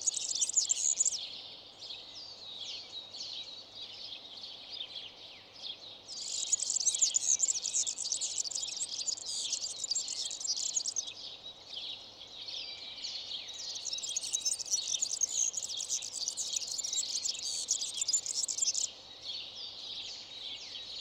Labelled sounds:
European Serin (Serinus serinus)